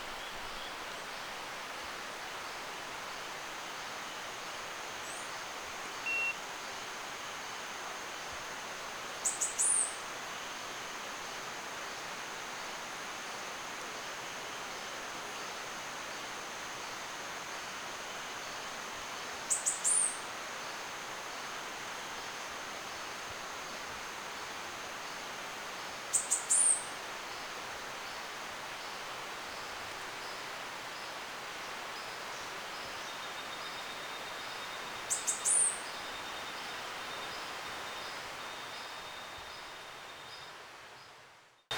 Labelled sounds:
Black-and-gold Tanager (Bangsia melanochlamys)
- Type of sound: song